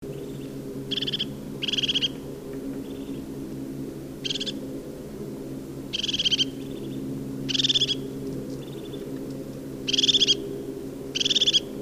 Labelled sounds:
European Crested Tit (Lophophanes cristatus)
- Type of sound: call
- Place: Switzerland Beatenberg BE, Switzerland
- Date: 2007-02-23